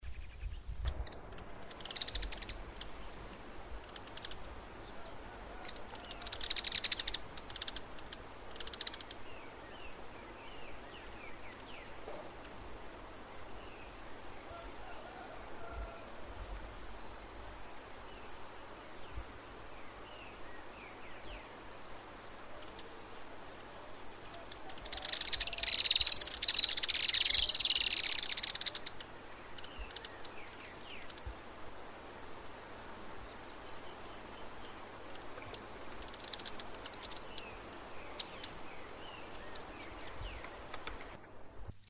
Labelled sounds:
Chinchipe Spinetail (Synallaxis chinchipensis)
- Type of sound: call, song
- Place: between Jaen and San Ignacio, Peru
- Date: 2006-07-03 09:00
- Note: This taxon is more usually called Chinchipe Spinetail